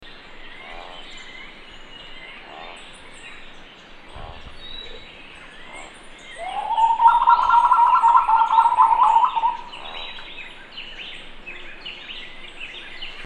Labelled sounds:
Blue-throated Motmot (Aspatha gularis)
- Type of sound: song
- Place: track to peak nr Quetzal camp, El Triunfo, Mexico
- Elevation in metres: 2300
- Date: 2015-03-14 06:40
- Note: Duet in response to playback. Same pair as on XC256308